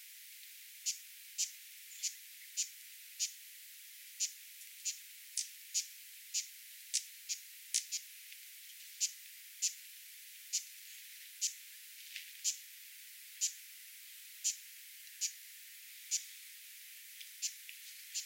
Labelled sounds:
Long-tailed Sylph (Aglaiocercus kingii)
- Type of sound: alarm call